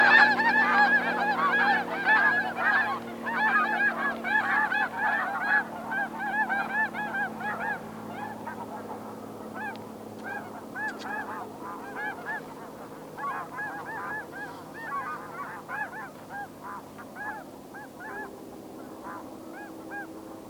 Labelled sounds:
Snow Goose (Anser caerulescens)
- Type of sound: call
- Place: Ave. B and 50th West, Lancaster, Los Angeles County, California, United States
- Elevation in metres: 700
- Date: 2014-02-15 09:34
- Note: Natural vocalizations by a flight of about 190 snow geese. There were also 8 Ross' geese mixed in although I don't know if the latter species was also vocalizing. Location: agricultural fields surrounded by desert sage scrub. The geese had been feeding on a field before they flew right over us. An airplane is also audible. Equipment: Olympus LS-10S equipped with a Sennheiser MKE-400 short shotgun microphone. Modifications to the file: cropped at both ends